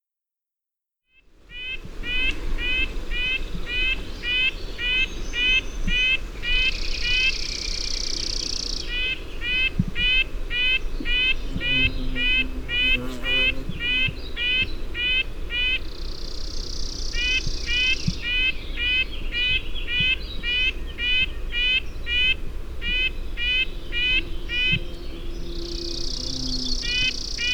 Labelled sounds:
Red-breasted Nuthatch (Sitta canadensis)
- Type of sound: song
- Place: Bulkley-Nechako F (near Vanderhoof), Bulkley-Nechako, British Columbia, Canada
- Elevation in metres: 750
- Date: 2018-05-21 12:30